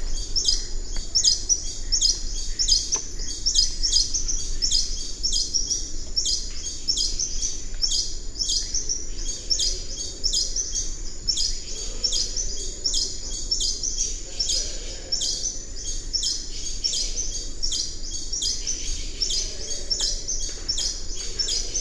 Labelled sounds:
Long-tailed Hermit (Phaethornis superciliosus)
- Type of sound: song